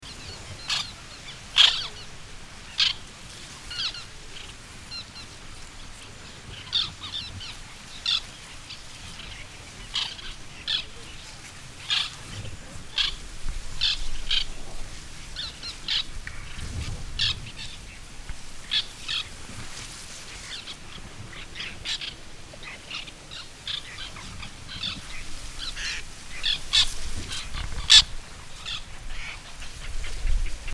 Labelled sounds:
White-winged Tern (Chlidonias leucopterus)
- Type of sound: call, flight call
- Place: Fujin Hei Yupao National Wetlands Park, Heilongjiang, China
- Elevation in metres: 60
- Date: 2012-07-03 15:00
- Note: Recorded at a small colony nesting in flooded Phragmites